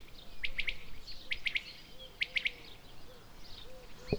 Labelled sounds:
Common Quail (Coturnix coturnix)
- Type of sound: song
- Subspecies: conturbans
- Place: Quinta da Vinagreira, Angra do Heroísmo, Açores, Portugal
- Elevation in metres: 130
- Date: 2023-07-03 11:04